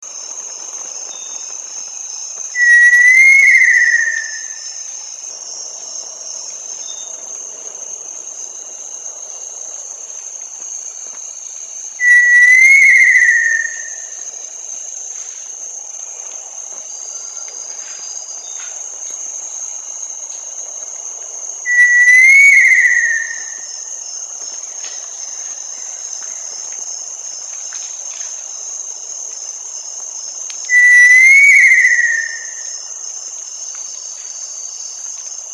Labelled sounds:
Little Tinamou (Crypturellus soui)
- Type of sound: song
- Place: Nova Canaã do Norte, State of Mato Grosso, Brazil
- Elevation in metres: 280
- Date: 2011-07-05 05:00